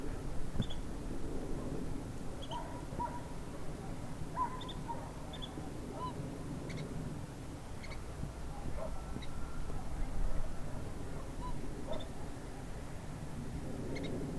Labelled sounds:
Water Rail (Rallus aquaticus)
- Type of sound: call
- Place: Gmina Koniecpol, częstochowski, śląskie, Poland
- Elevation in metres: 220
- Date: 2020-01-18 09:30